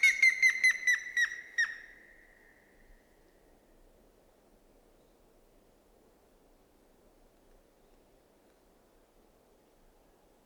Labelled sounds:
Grey-headed Woodpecker (Picus canus)
- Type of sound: song